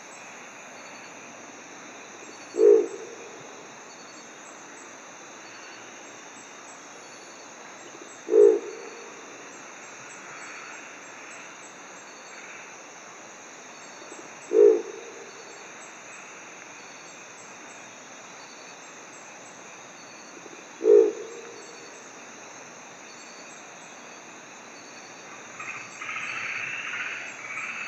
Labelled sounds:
Crested Owl (Lophostrix cristata)
- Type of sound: song